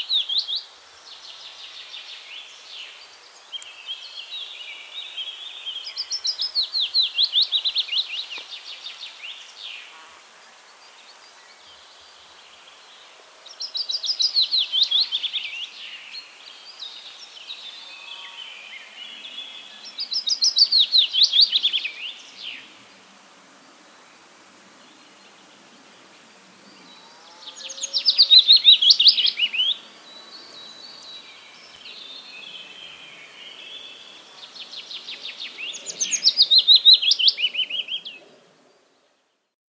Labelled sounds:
Willow Warbler (Phylloscopus trochilus)
- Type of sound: song